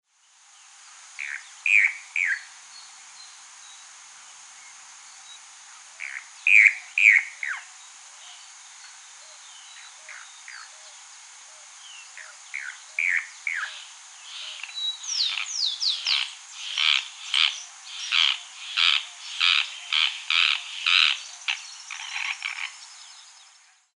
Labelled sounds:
Brown Cacholote (Pseudoseisura lophotes)
- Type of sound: song
- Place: Estancia Malabrigo, Gualeguaychú, Entre Rios -32.54, -58.46, Argentina
- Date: 2004-01-23 09:00
- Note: A pair of cacholotes building a new nest. Cacholotes also use the nest for roosting